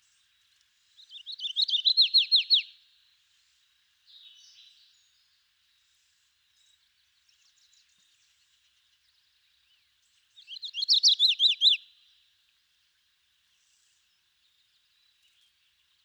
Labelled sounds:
Painted Whitestart (Myioborus pictus)
- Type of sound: song
- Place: San Pablo Etla, Oaxaca, Mexico
- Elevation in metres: 1700
- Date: 2021-05-21 08:30